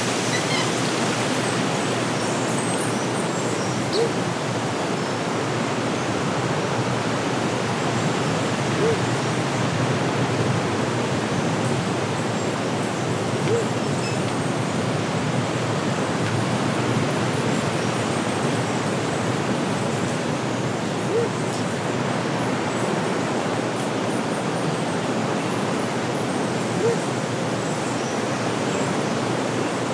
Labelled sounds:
Trinidad Motmot (Momotus bahamensis)
- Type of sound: song